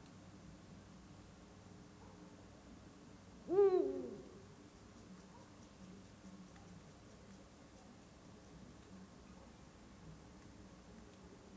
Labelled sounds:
Eurasian Eagle-Owl (Bubo bubo)
- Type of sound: song